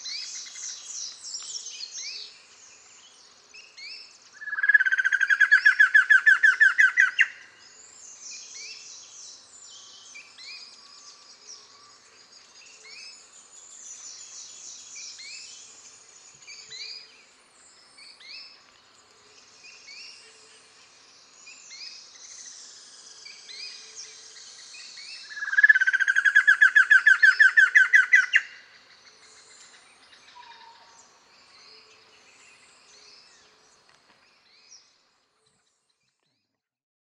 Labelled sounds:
Giant Antshrike (Batara cinerea)
- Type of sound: song